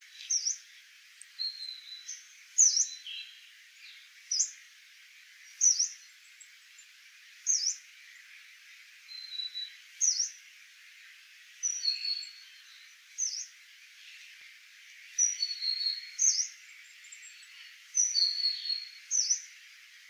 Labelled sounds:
Yellow-browed Warbler (Phylloscopus inornatus)
- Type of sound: call
- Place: Utrecht, Utrecht, Utrecht, Netherlands
- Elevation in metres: 0
- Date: 2016-11-27 14:14